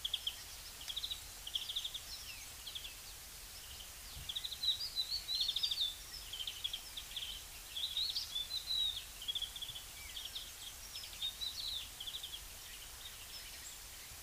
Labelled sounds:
European Greenfinch (Chloris chloris)
- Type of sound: subsong